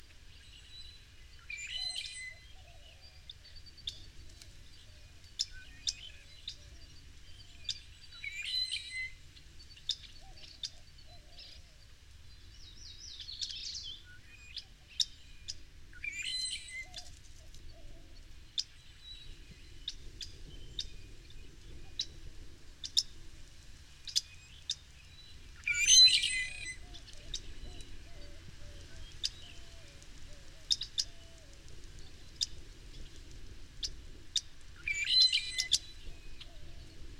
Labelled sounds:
Red-winged Blackbird (Agelaius phoeniceus)
- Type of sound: call, song
- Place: Paredones, Ahome, Sinaloa, Mexico
- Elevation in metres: 0
- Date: 2020-06-23 19:30